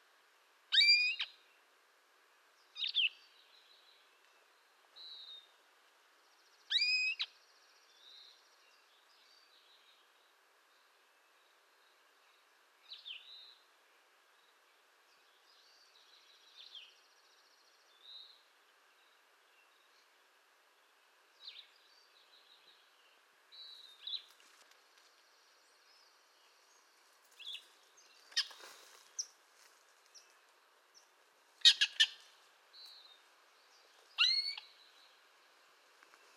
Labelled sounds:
Eared Quetzal (Euptilotis neoxenus)